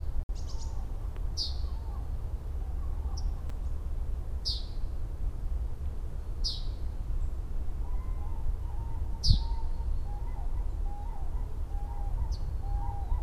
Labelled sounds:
Yellowhammer (Emberiza citrinella)
- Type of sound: call
- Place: Dahme-Spreewald (near Heidesee), Brandenburg, Germany
- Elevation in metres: 30
- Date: 2014-02-21 15:40